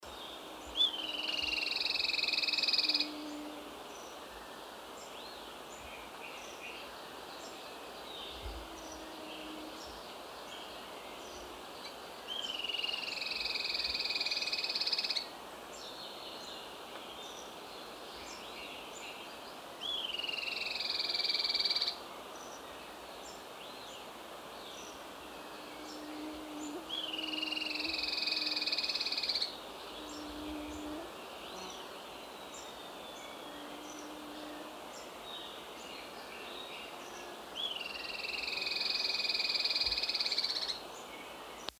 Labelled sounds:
White-throated Spadebill (Platyrinchus mystaceus)
- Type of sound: song
- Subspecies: mystaceus
- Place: inland from Joinville ('Santo do Pirai'), Santa Catarina [approx location], Brazil
- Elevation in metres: 20
- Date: 1997-12-14
- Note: The bird raised its yellow crown feathers as it called